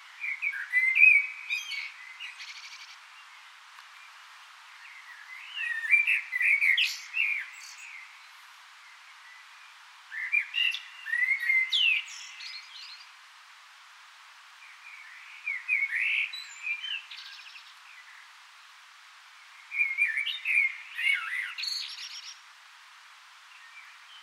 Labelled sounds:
Common Blackbird (Turdus merula)
- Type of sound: song